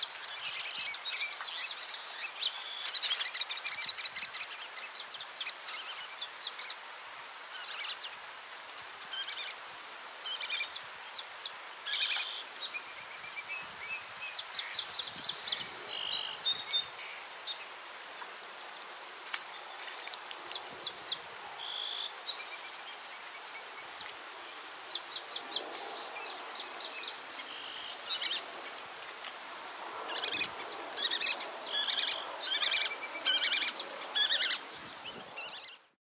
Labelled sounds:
Least Tern (Sternula antillarum)